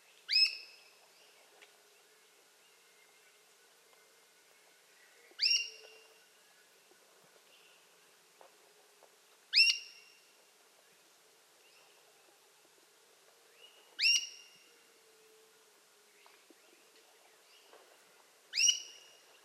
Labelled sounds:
Nutting's Flycatcher (Myiarchus nuttingi)